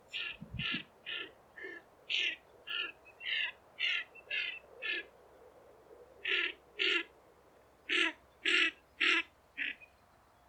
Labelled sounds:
Mallard (Anas platyrhynchos)
- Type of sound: flight call
- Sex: male
- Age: adult
- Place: Gmina Podegrodzie (near Podegrodzie), nowosądecki, Lesser Poland Voivodeship, Poland
- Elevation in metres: 300
- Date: 2022-04-24 21:30